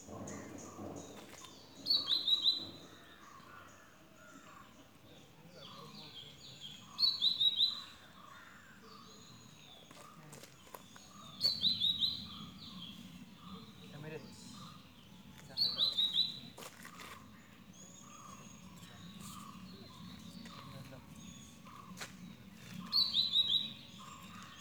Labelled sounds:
Grey-headed Canary-flycatcher (Culicicapa ceylonensis)
- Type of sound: song